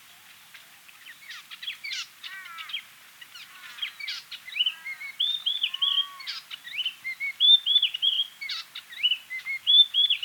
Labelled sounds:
Mangrove Gerygone (Gerygone levigaster)
- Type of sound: call, song
- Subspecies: cantator
- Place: Hexham, Newcastle City Council, New South Wales, Australia
- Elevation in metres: 0
- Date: 2017-09-30 15:30
- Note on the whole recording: Several birds calling and responding